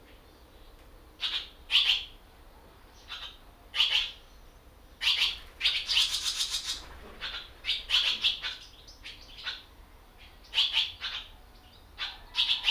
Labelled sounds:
Barn Swallow (Hirundo rustica)
- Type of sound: begging call, call
- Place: Comarca Metropolitana de Sevilla (near Coria del Río), Sevilla, Andalucía, Spain
- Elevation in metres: 30
- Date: 2021-06-06 10:00